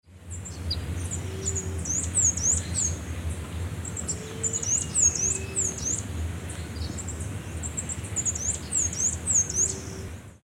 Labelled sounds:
Capped Conebill (Conirostrum albifrons)
- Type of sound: dawn song
- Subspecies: atrocyaneum
- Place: Cotopaxi: Las Palmas, Ecuador
- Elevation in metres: 2300
- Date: 1997-08-28 06:00